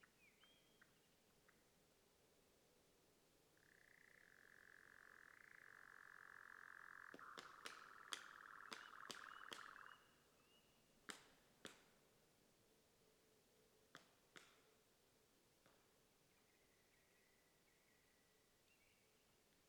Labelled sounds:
European Nightjar (Caprimulgus europaeus)